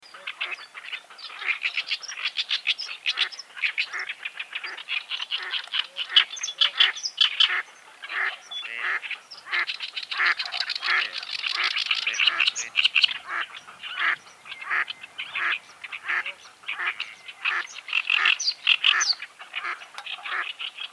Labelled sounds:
Oriental Reed Warbler (Acrocephalus orientalis)
- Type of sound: song
- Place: Elsen Tasarkhai wetland, Tariat, Arkhangai, Mongolia
- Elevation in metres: 2100
- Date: 2017-06-02 12:05